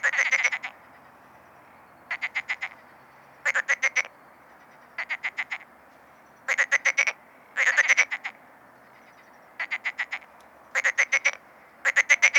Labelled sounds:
Marsh Frog (Pelophylax ridibundus)
- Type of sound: advertisement call